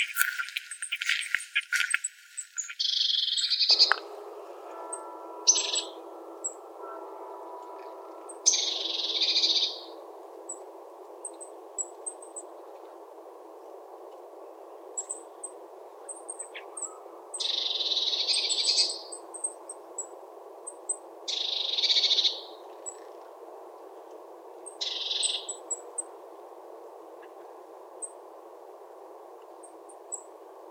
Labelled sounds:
Eurasian Blue Tit (Cyanistes caeruleus)
- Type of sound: alarm call